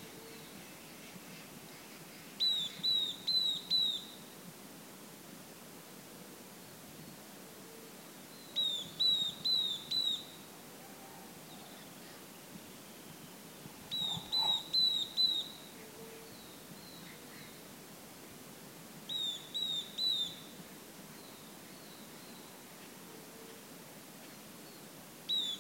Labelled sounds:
Southern Beardless Tyrannulet (Camptostoma obsoletum)
- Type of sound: song